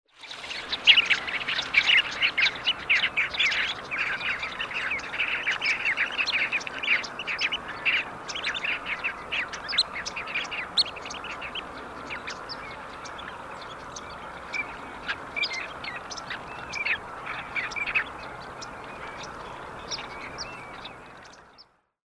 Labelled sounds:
Stilt Sandpiper (Calidris himantopus)
- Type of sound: flight call
- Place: Vendel Road, Salton Sea NWR, Brawley, Imperial County, California, United States
- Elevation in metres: -70
- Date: 2017-12-31 09:56